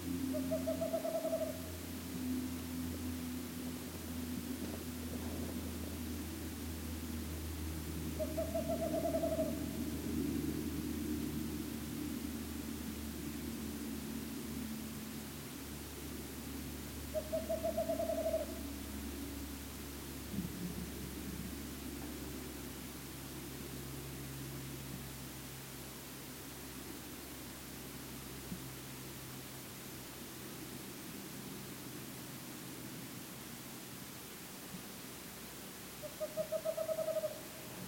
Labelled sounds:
Western Screech Owl (Megascops kennicottii)
- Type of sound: call